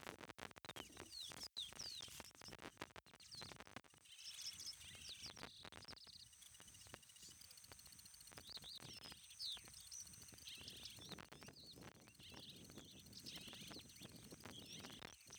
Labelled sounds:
Sykes's Lark (Galerida deva)
- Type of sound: song
- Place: Thippagondanahalli (TG Halli) Reservoir, Bangalore Rural, Karnataka, India
- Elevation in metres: 800
- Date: 2016-07-06 07:30